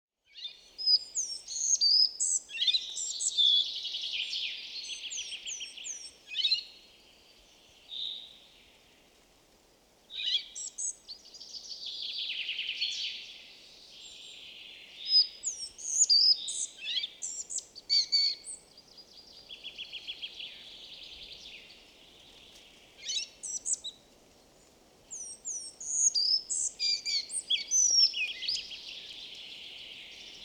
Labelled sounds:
Collared Flycatcher (Ficedula albicollis)
- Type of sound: song
- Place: Osii, Irshavs'kyi district, Zakarpattia Oblast, Ukraine
- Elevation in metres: 950
- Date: 2023-05-01 14:15
- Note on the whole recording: High-pass filtered. sd702 + pro mini parabolic (aom5024) + vxlr pro